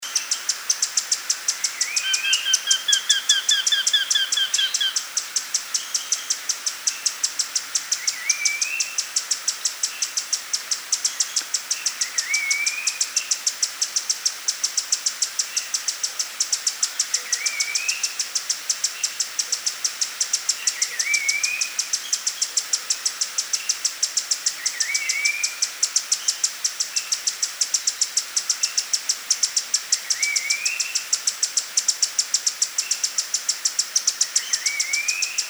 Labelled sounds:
Rufous-thighed Hawk (Accipiter erythronemius)
- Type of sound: song
- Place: Itatiaia National Park. Rio Maromba trail, Brazil
- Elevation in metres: 1125
- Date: 1998-06-27 07:00
- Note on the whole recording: Três Picos trail. Secondary montane forest. Perched at the top of a eucalyptus and being mobbed by a Violet-capped Woodnymph